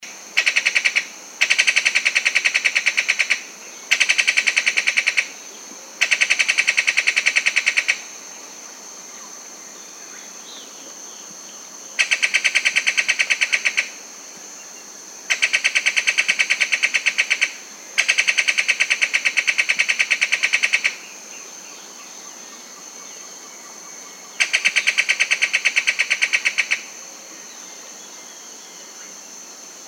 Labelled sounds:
Ringed Kingfisher (Megaceryle torquata)
- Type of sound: song?
- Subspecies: torquata
- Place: Tierra Blanca, Loreto, Peru
- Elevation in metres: 150
- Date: 2008-05-13 06:35
- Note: The bird was very agitated, we wondered if we were near its nest